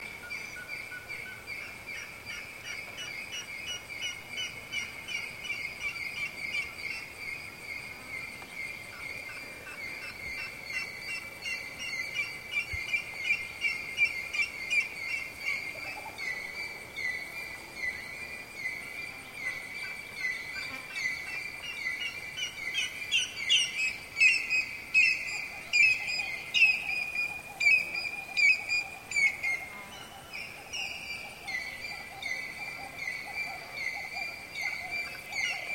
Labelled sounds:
African Grey Hornbill (Lophoceros nasutus)
- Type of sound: song
- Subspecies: nasutus
- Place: Karfiguela, Comoé, Burkina Faso
- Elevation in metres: 280
- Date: 2017-10-21 09:30